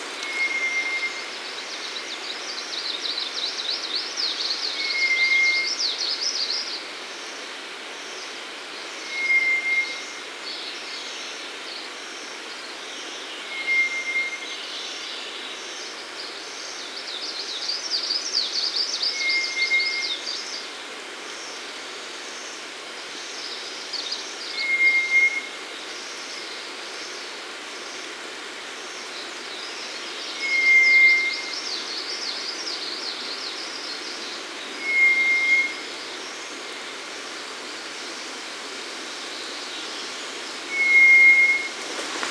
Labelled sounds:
White's Thrush (Zoothera aurea)
- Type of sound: song
- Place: Irkutsky District, Irkutskaya oblast, Russian Federation
- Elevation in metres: 550
- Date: 2019-06-18 05:00